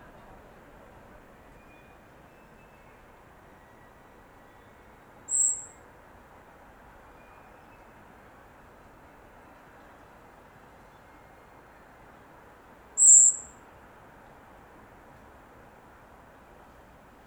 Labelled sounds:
Grey-backed Thrush (Turdus hortulorum)
- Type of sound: call